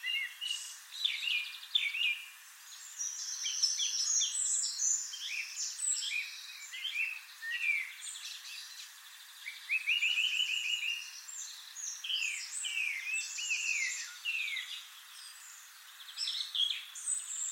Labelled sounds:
Song Thrush (Turdus philomelos)